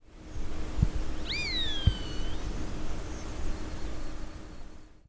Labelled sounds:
Roadside Hawk (Rupornis magnirostris)
- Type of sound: call
- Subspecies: magnirostris
- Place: Unknown road, Santa Rosa de Cabal, Risaralda, Colombia
- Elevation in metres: 2100
- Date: 2018-09-06 11:00